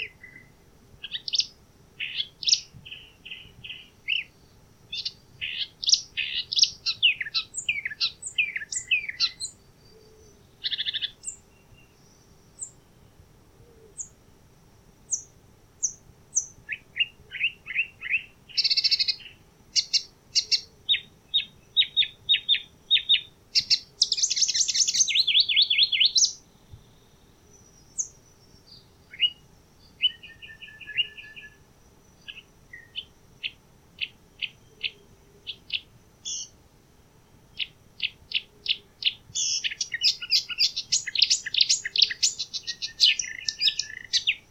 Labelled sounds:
Marsh Warbler (Acrocephalus palustris)
- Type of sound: song